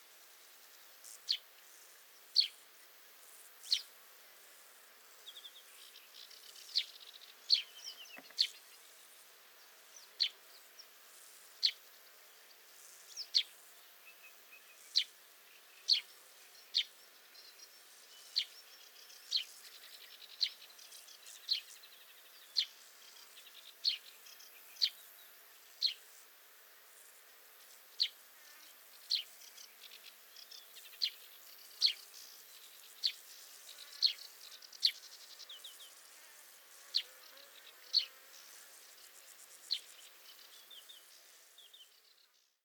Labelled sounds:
Eurasian Tree Sparrow (Passer montanus)
- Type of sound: call